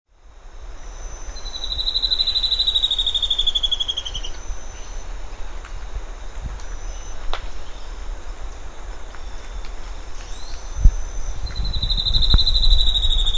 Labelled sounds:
Spot-winged Antbird (Myrmelastes leucostigma)
- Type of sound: Song
- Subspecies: intensus
- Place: Tingo Maria, Huanuco, Peru
- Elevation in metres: 550
- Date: 2010-07-14 10:20
- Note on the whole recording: After playback of Brownish-headed Antbird